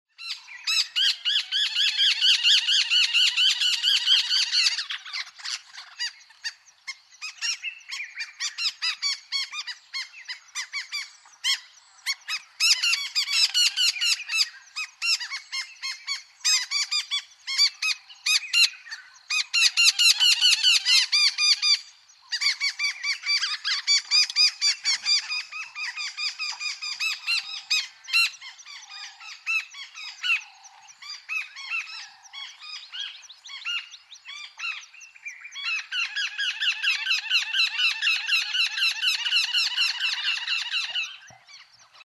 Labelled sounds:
Southern White-crowned Shrike (Eurocephalus anguitimens)
- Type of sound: song
- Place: Zaagkuildrift road to Kgomo-Kgomo, Gauteng, South Africa
- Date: 2013-02-02 09:00